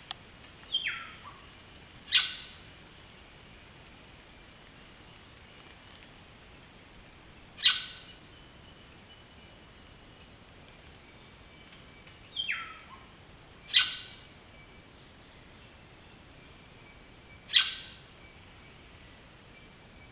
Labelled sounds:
Tooth-billed Bowerbird (Scenopoeetes dentirostris)
- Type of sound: song